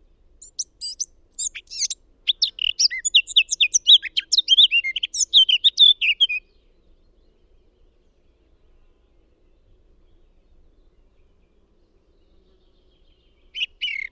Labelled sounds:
Eurasian Blackcap (Sylvia atricapilla)
- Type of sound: song